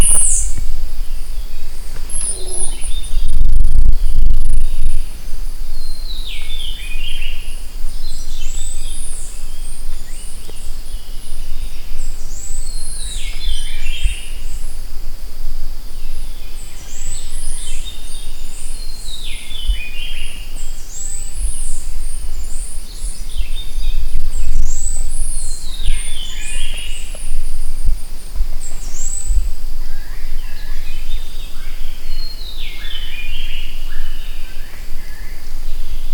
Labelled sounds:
Spot-breasted Wren (Pheugopedius maculipectus)
- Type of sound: song
- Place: Laguna de Montebello, La Trinitaria, Chiapas, Mexico
- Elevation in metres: 1600
- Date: 2007-06-15 11:00